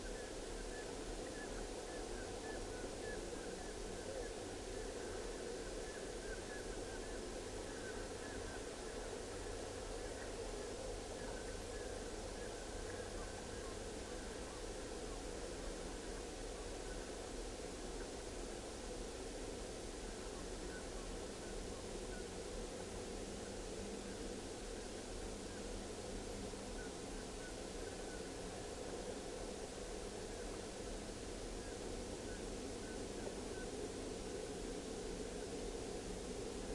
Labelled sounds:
Common Scoter (Melanitta nigra)
- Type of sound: nocturnal flight call